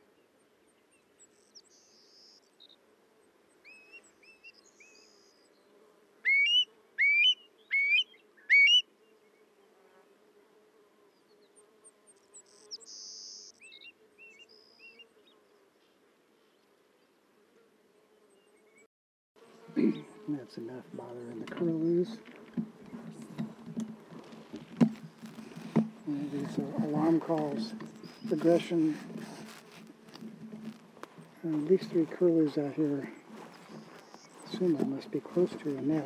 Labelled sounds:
Long-billed Curlew (Numenius americanus)
- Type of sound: call